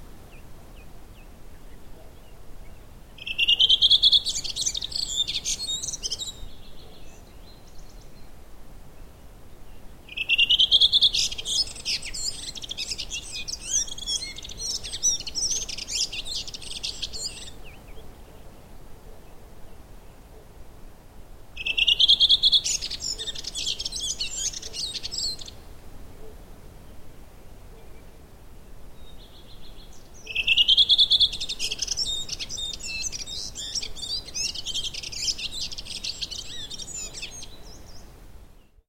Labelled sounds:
Redwing (Turdus iliacus)
- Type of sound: song